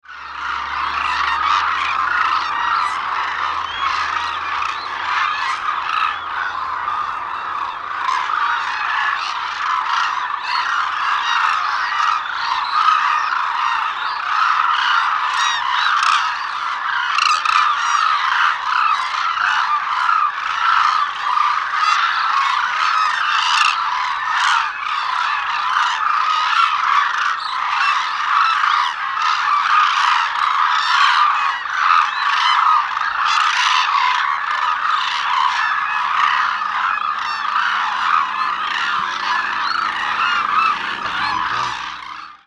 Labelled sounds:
Hooded Crane (Grus monacha)
- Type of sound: call
- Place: Arasaki Crane Center, Kagoshima Prefecture, Japan
- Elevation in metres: 0
- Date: 2013-12-20 15:00
- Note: natural vocalizations; calls from a flock of several hundred birds at a feeding area in open fields